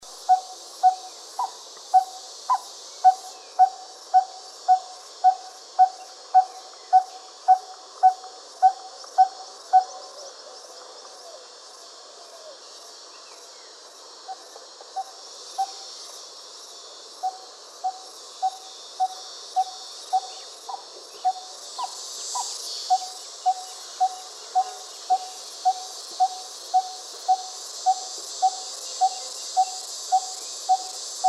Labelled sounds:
Coppersmith Barbet (Psilopogon haemacephalus)